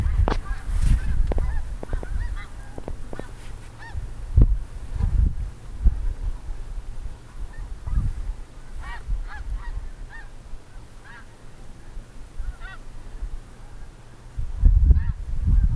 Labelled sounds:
Snow Goose (Anser caerulescens)
- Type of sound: flight call
- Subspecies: atlanticus
- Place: Bombay Hook NWR, Kent, Delaware, United States
- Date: 2012-03-04 18:30
- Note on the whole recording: Flyover of several thousand birds, surprisingly non-vocal. Recorded out car window